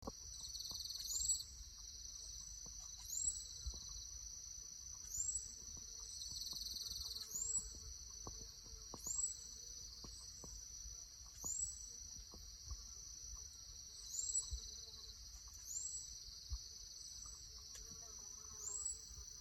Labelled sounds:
Bagobo Babbler (Leonardina woodi)
- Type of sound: call
- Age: adult
- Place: Manolo Fortich, Bukidnon, Philippines
- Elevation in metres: 1200
- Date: 2020-08-05 10:54
- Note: Bird on the ground calling